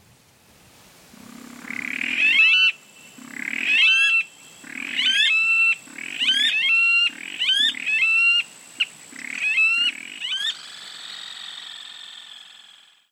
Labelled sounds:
Blackish Rail (Pardirallus nigricans)
- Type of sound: call
- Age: adult, uncertain
- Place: Tapejara, Paraná, Brazil
- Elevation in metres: 440
- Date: 2020-06-11 11:30